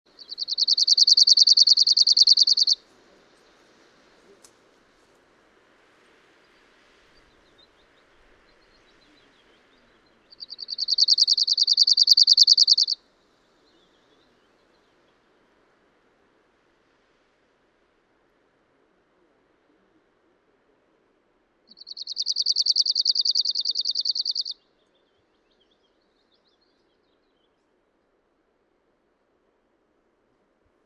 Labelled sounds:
Arctic Warbler (Phylloscopus borealis)
- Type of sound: song
- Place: Brottkärrstugan, Fulufjällets nationalpark, Älvdalen, Dalarnas län, Sweden
- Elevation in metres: 750
- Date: 2017-06-28 04:27